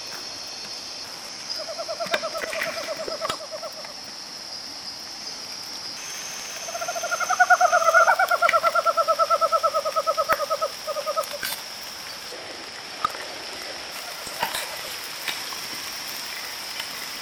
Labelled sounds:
Tropical Screech Owl (Megascops choliba)
- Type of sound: song
- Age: adult
- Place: Taquaral de Goiás, Taquaral de Goiás, Goiás, Brazil
- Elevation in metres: 750
- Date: 2022-03-03 5:42